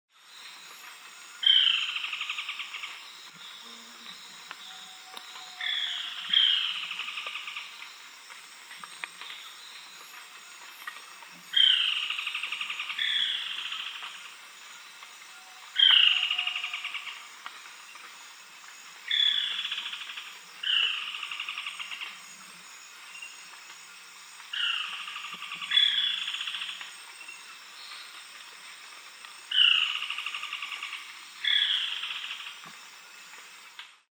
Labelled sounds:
Collared Trogon (Trogon collaris)
- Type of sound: alarm call
- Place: ARCC, Madre de Dios, Peru
- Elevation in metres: 240
- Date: 2013-02-22 16:45